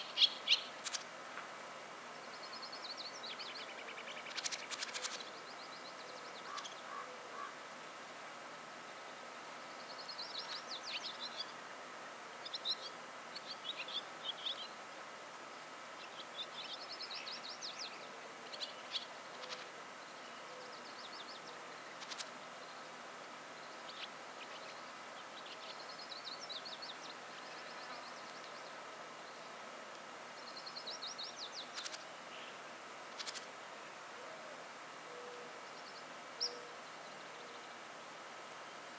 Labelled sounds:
Barn Swallow (Hirundo rustica)
- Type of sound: begging call, call, flight call
- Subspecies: erythrogaster
- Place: Buenos Aires NWR HQ, Pima County, Arizona, United States
- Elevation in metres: 1100
- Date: 2015-05-29 17:45
- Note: Group of six individuals breeding around the visitor center with planted pines and grassy area. No active nests but nest building observed. Same individuals as XC253979. Feeding on something in the grass (perched). High pass filter ran and amplified